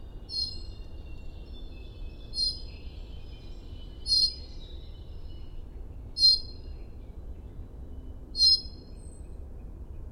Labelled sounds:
Brown-backed Solitaire (Myadestes occidentalis)
- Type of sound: call
- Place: Mex DF entrance Desierto de los Leones, Mexico
- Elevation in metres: 2900
- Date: 2015-11-23 07:30